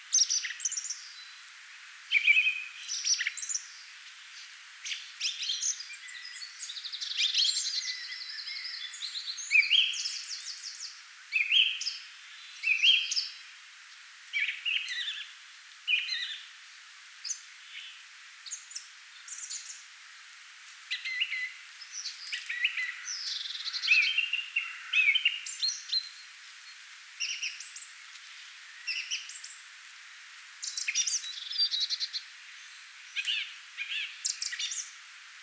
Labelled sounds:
Song Thrush (Turdus philomelos)
- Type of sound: song